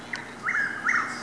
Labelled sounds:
Chuck-will's-widow (Antrostomus carolinensis)
- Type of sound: song
- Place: north of Cape May, NJ, United States